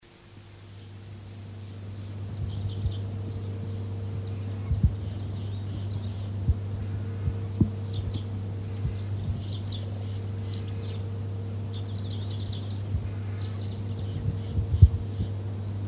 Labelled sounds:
Large Tree Finch (Camarhynchus psittacula)
- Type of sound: song
- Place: Galápagos: highlands of Santa Cruz, Ecuador
- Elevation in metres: 700
- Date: 1979-02-22
- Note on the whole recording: 2 cuts of same bird